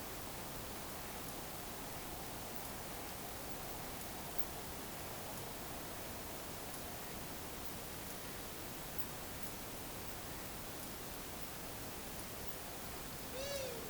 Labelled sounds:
Long-eared Owl (Asio otus)
- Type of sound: song